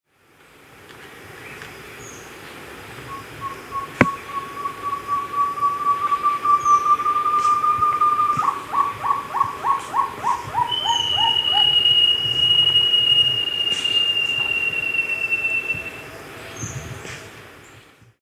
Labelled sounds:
Wing-banded Wren (Microcerculus bambla)
- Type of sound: song
- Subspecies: albigularis
- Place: Morona-Santiago: between Macas and General Proaño, Ecuador
- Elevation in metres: 1280
- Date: 1997-03-16 16:45